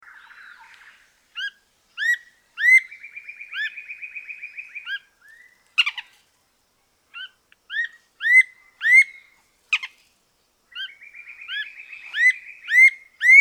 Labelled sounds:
White-eyed Attila (Attila bolivianus)
- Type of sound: call, song
- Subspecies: bolivianus
- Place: Pousada Piuval, Transpantaneira km 12, MT, Brazil
- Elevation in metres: 120
- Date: 2012-10-11 08:30
- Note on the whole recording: song and some aggressive calls from a bird in response to playback. This individual was perched near the top of a large tree in dense gallery forest surrounded by more open savanna-like habitat